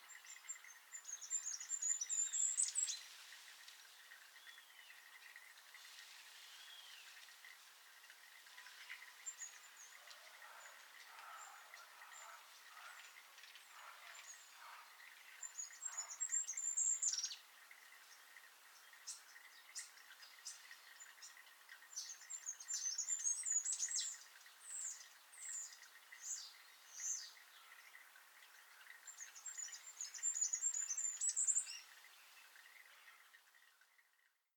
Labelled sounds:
Goldcrest (Regulus regulus)
- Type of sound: song